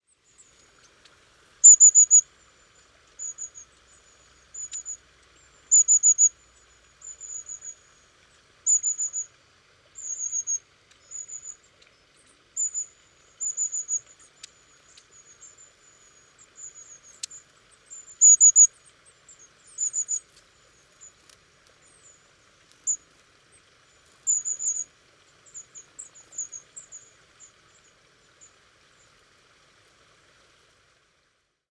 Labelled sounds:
Long-tailed Tit (Aegithalos caudatus)
- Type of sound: call
- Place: Meltham, West Yorkshire, England, United Kingdom
- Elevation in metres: 340
- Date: 2023-10-25 15:31
- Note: Calls from a small flock